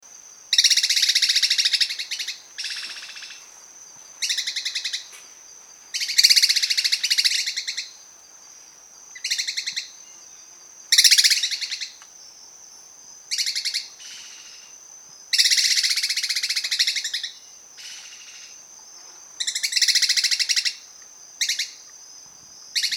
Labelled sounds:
Zeledon's Antbird (Percnostola zeledoni)
- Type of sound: call
- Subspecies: berlepschi
- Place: Cerro Pirre (ridge), Panama
- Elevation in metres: 1100
- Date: 2016-12-15